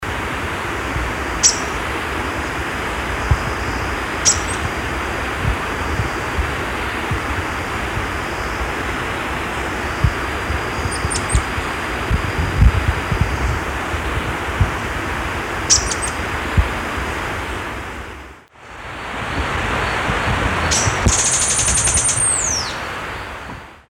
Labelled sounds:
Pacific Tuftedcheek (Pseudocolaptes johnsoni)
- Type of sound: call, song, calls
- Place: El Oro: Reserva Buenaventura 9 km WNW Piñas, Ecuador
- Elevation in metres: 900
- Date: 2000-04-26 12:44